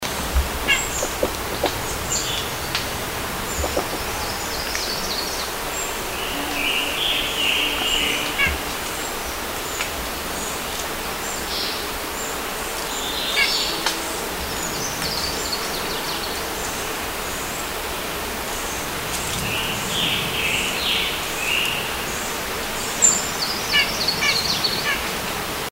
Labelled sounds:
White-breasted Nuthatch (Sitta carolinensis)
- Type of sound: call
- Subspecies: carolinensis
- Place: Schoolhouse Gap Trail, Great Smoky Mountains National Park, Tennessee, United States
- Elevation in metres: 500
- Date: 2012-06-13